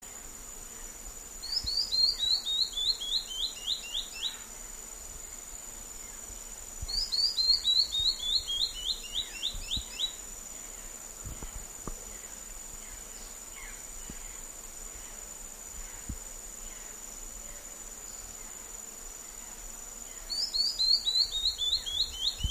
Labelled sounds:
Tropical Gnatcatcher (Polioptila plumbea)
- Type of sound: song
- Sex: male
- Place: Sabanitas, Inirida, Guainia, Colombia
- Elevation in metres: 90
- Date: 2014-02-06 06:00
- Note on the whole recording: Male singing in the canopy